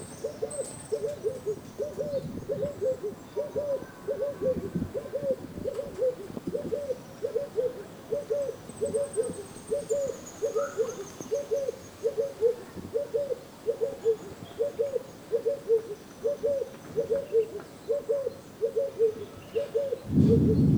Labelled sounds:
Red-eyed Dove (Streptopelia semitorquata)
- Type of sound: song